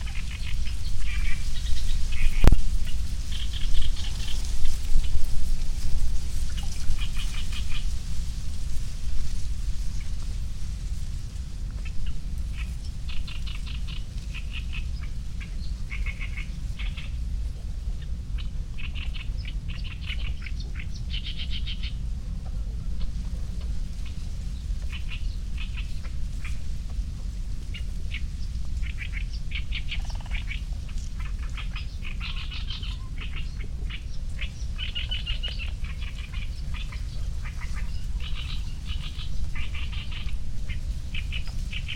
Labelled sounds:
Oriental Reed Warbler (Acrocephalus orientalis)
- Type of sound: song